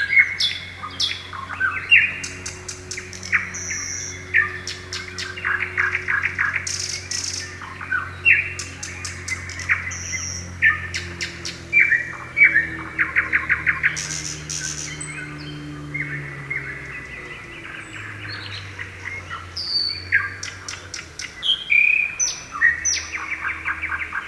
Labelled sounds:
Thrush Nightingale (Luscinia luscinia)
- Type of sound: song